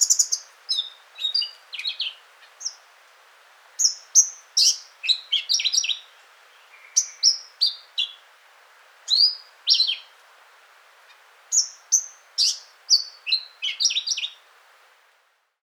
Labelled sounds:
White-tailed Crested Flycatcher (Elminia albonotata)
- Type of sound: song